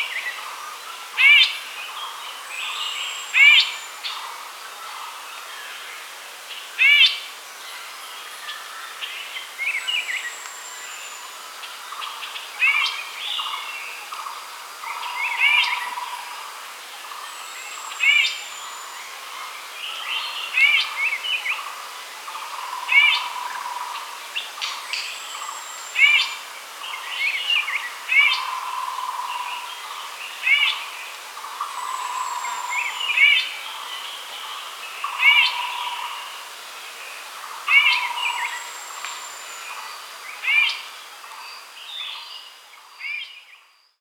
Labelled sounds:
Grey-eyed Bulbul (Iole propinqua)
- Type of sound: call